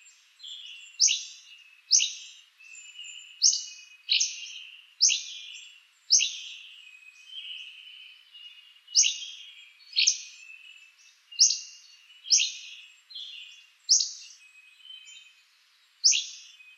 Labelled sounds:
Hammond's Flycatcher (Empidonax hammondii)
- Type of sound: dawn song